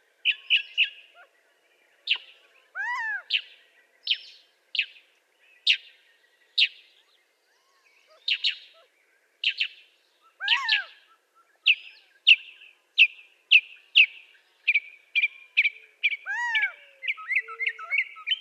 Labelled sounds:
Northern Mockingbird (Mimus polyglottos)
- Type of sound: song